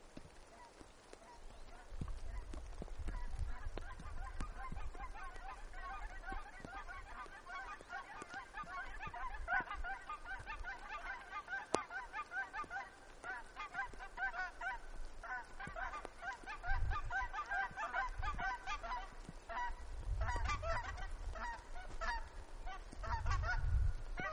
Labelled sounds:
Canada Goose (Branta canadensis)
- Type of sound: call